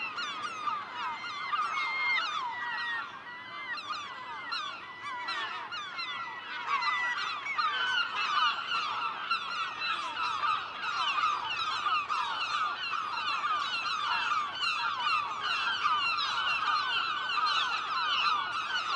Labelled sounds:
European Herring Gull (Larus argentatus)
- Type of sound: call